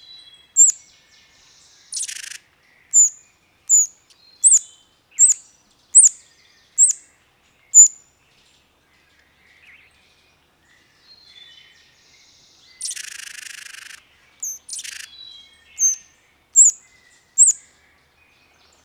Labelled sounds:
Amethyst-throated Mountaingem (Lampornis amethystinus)
- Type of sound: song